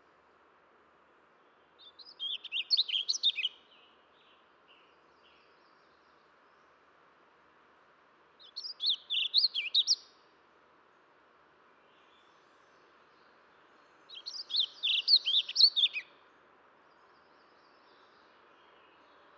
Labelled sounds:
Warbling Vireo (Vireo gilvus)
- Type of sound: song